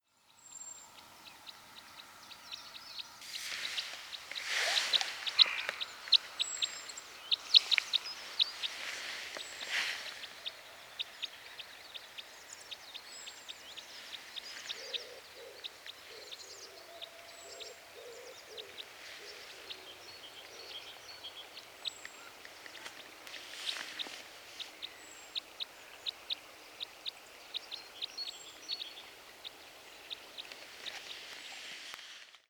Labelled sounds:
Red Crossbill (Loxia curvirostra)
- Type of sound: flight call
- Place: Domsten Fornminnet (near Domsten), Helsingborg, Skåne län, Sweden
- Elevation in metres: 10
- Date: 2022-03-27 07:00